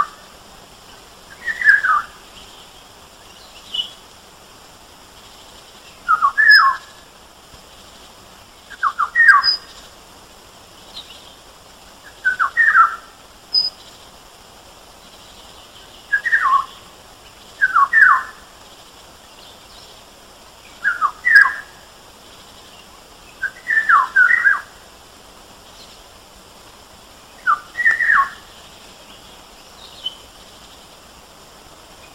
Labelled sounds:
Eurasian Golden Oriole (Oriolus oriolus)
- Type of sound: song